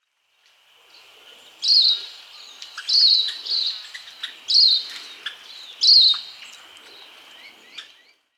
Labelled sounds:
Silvereye (Zosterops lateralis)
- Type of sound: call
- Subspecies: lateralis
- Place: Shanes Park, Blacktown City Council, New South Wales, Australia
- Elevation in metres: 20
- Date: 2016-08-01 15:30